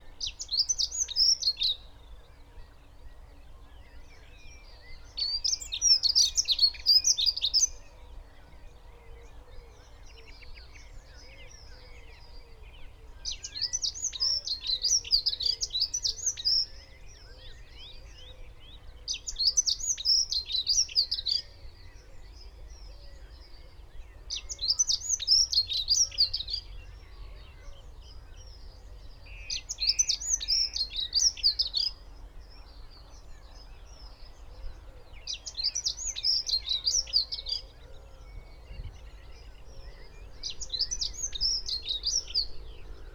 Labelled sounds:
Dunnock (Prunella modularis)
- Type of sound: song
- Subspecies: modularis
- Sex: male
- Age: adult
- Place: Ryedale District (near Helperthorpe), North Yorkshire, England, United Kingdom
- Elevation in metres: 90
- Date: 2020-04-10 06:33
- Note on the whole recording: Dunnock song ... xlr mics in a SASS on tripod to Zoom H5 ... not filtered ... background noise